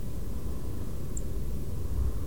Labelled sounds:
Song Thrush (Turdus philomelos)
- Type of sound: flight call, nocturnal flight call
- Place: Great Britain (near Hunmanby), North Yorkshire, England, United Kingdom
- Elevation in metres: 60
- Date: 2021-03-05 02:44